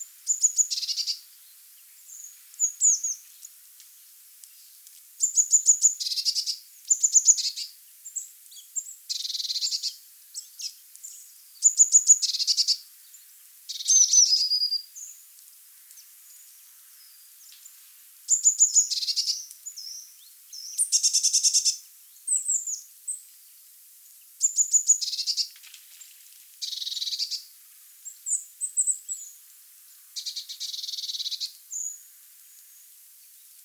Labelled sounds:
Eurasian Blue Tit (Cyanistes caeruleus)